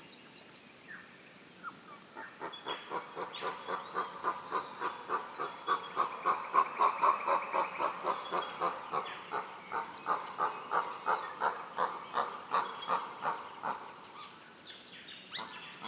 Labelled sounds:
White-necked Heron (Ardea pacifica)
- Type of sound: call
- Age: adult
- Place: Baradine, Warrumbungle Shire Council, New South Wales, Australia
- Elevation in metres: 360
- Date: 2017-08-10 07:00
- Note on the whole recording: bird flying in to watering hole